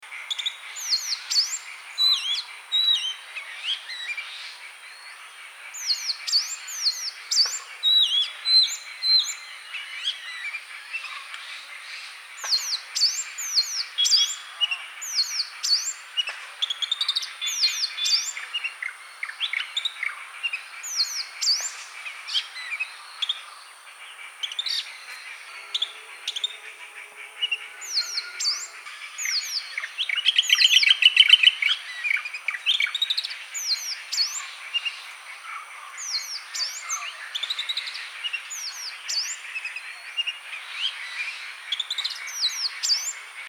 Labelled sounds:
Indian Robin (Copsychus fulicatus)
- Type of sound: song
- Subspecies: fulicatus
- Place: Thattekad Bird Sanctuary--Urulanthanni, Idukki County, Kerala, India
- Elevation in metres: 60
- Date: 2016-01-31 17:59